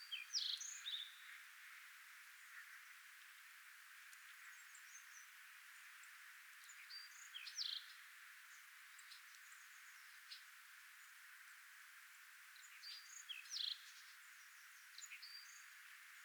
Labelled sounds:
Black-faced Bunting (Emberiza spodocephala)
- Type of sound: song